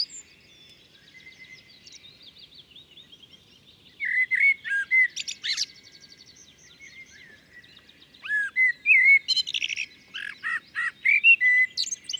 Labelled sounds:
Common Blackbird (Turdus merula)
- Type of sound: song